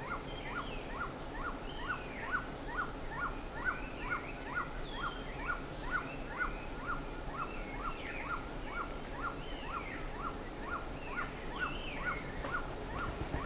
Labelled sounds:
Andean Guan (Penelope montagnii)
- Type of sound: call